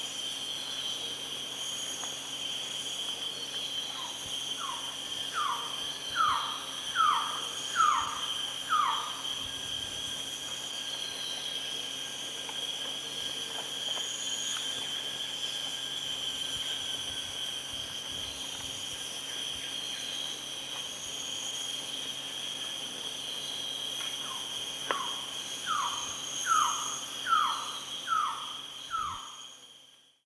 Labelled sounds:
Red-naped Trogon (Harpactes kasumba)
- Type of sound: song